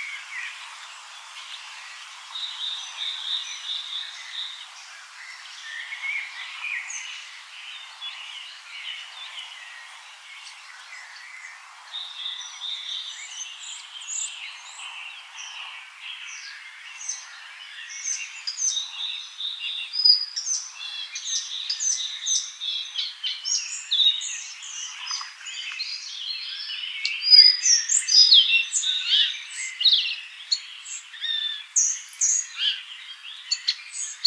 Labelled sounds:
Collared Flycatcher (Ficedula albicollis)
- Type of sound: song